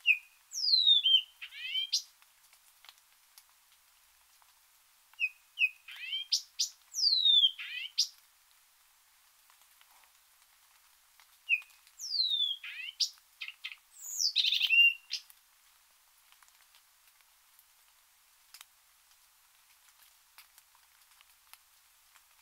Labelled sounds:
Blyth's Reed Warbler (Acrocephalus dumetorum)